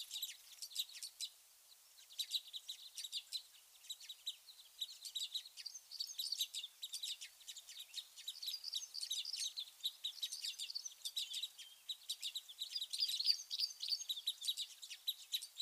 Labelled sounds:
Red Crossbill (Loxia curvirostra)